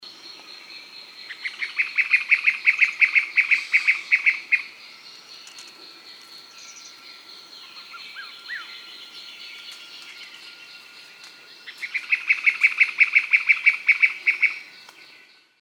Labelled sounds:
White-collared Foliage-gleaner (Anabazenops fuscus)
- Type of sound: song
- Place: Boa Nova, BA - wet forest, Brazil
- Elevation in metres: 825
- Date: 2001-11-07 05:18